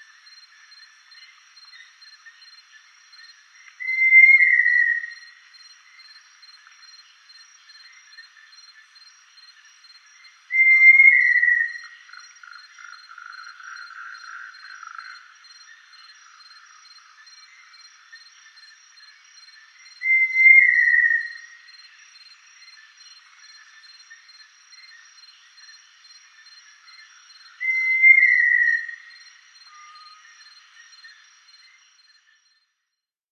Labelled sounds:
Little Tinamou (Crypturellus soui)
- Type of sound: song